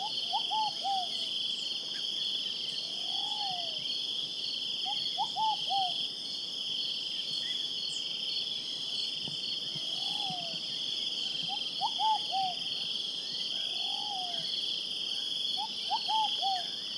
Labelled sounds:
Ruddy Pigeon (Patagioenas subvinacea)